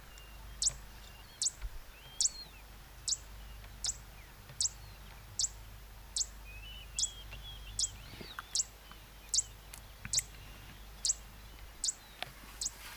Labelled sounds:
Zitting Cisticola (Cisticola juncidis)